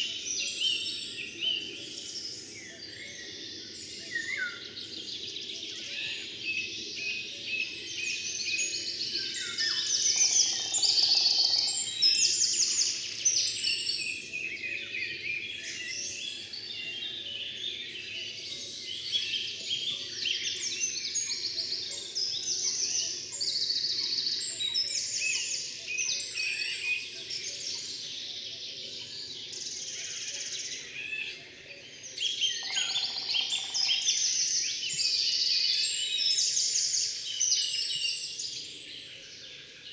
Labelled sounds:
Eurasian Golden Oriole (Oriolus oriolus)